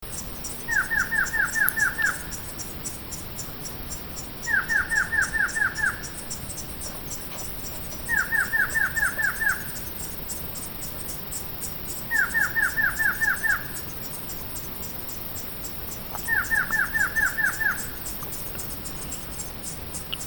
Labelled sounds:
Variable Antshrike (Thamnophilus caerulescens)
- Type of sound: song
- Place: Monte Alegre, Telêmaco Borba, Paraná, Brazil
- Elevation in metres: 850
- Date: 2016-02-25 07:00
- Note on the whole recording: FCF01592 - Fonoteca Casa da Floresta